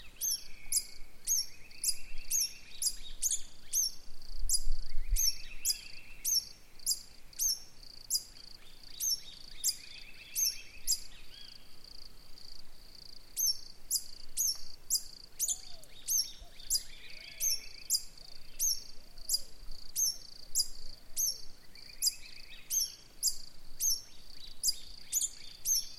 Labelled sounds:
Scale-throated Hermit (Phaethornis eurynome)
- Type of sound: song
- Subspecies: eurynome
- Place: PETP Jacarandá, Teresópolis, State of Rio de Janeiro, Brazil
- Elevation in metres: 1100
- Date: 2016-10-30 10:30